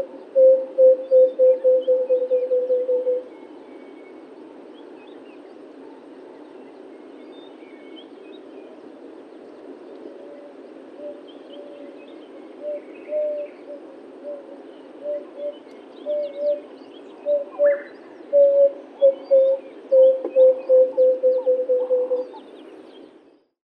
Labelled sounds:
Emerald-spotted Wood Dove (Turtur chalcospilos)